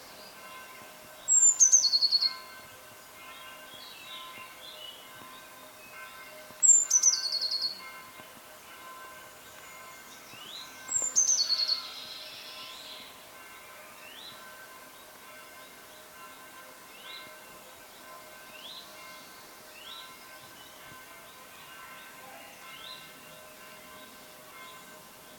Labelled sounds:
Western Bonelli's Warbler (Phylloscopus bonelli)
- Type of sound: call